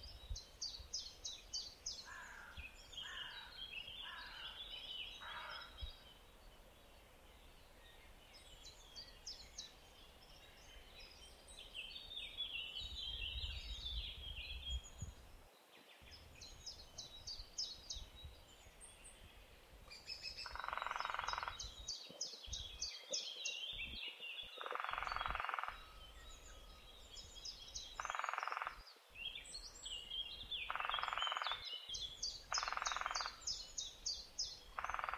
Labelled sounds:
Lesser Spotted Woodpecker (Dryobates minor)
- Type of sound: drumming